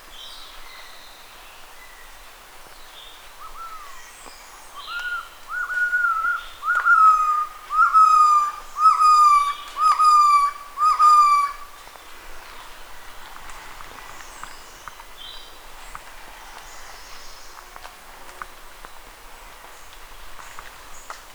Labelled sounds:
Golden-headed Quetzal (Pharomachrus auriceps)
- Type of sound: song